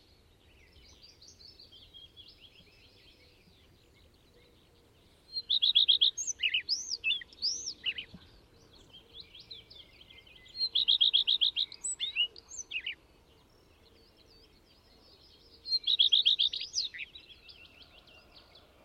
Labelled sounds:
Common Redstart (Phoenicurus phoenicurus)
- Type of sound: song